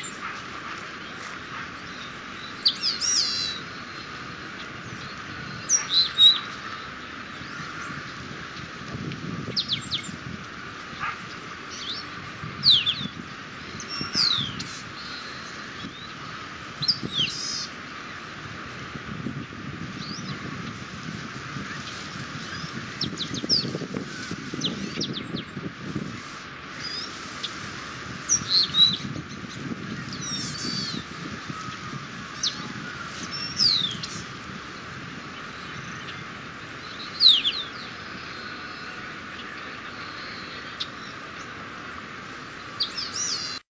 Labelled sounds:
Yellow-winged Blackbird (Agelasticus thilius)
- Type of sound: song